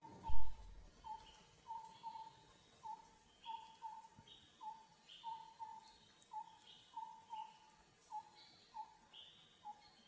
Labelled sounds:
Oriental Scops Owl (Otus sunia)
- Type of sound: call
- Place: Sanming, Fujian, China
- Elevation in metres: 360
- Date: 2023-04-28 18:02